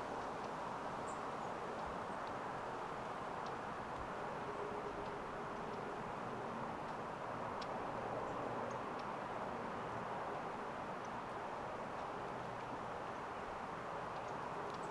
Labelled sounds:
Long-tailed Tit (Aegithalos caudatus)